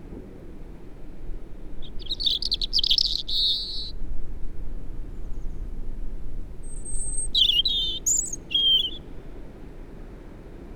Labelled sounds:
European Robin (Erithacus rubecula)
- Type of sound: song